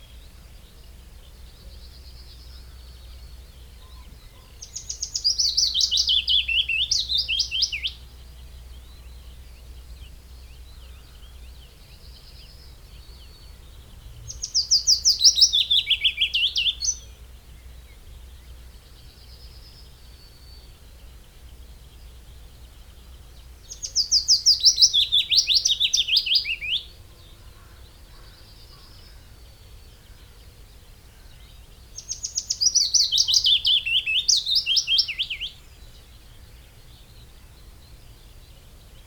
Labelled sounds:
Willow Warbler (Phylloscopus trochilus)
- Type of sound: song